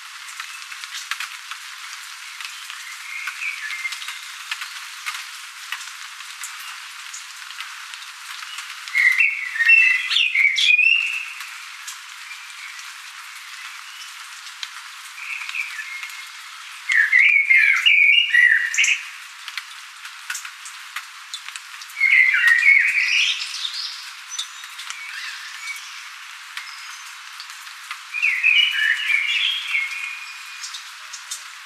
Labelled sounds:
Common Blackbird (Turdus merula)
- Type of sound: song